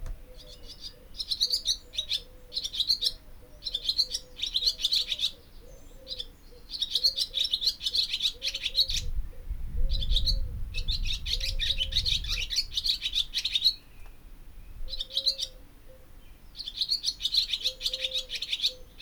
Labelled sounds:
Barn Swallow (Hirundo rustica)
- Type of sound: song